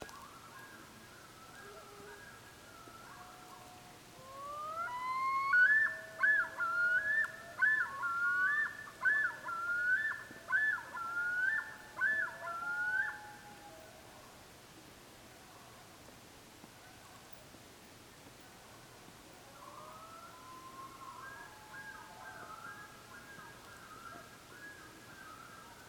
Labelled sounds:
Common Loon (Gavia immer)
- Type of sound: call
- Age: adult
- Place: Cranberry Lake Biological Station, United States
- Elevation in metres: 480
- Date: 2021-06-20 22:30
- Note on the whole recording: Unedited recording. Recorded after dusk, the birds started up calling around this time and went on through about midnight. The main individual in the recording seemed very close to shore. All three types of calls can be heard in the recording - yodel, wail, and tremolo (which is why I did not select some of the pitch/call note options)